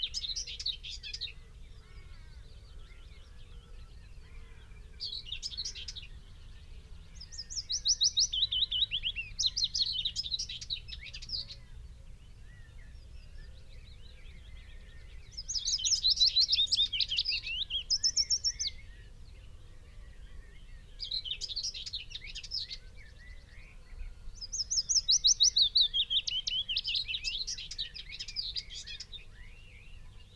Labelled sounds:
Willow Warbler (Phylloscopus trochilus)
- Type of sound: song